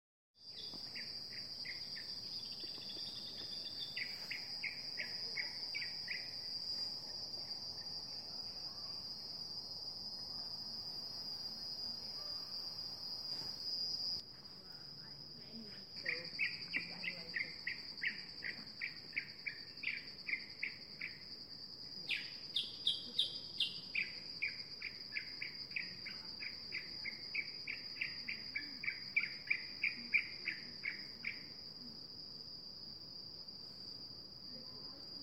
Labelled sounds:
Yellow-whiskered Greenbul (Eurillas latirostris)
- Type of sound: call
- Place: Karura Forest, Nairobi, Kenya
- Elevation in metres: 1700
- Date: 2017-05-21 16:07
- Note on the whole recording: Human voices in the background. Bird was calling to two other birds far away then awaiting their response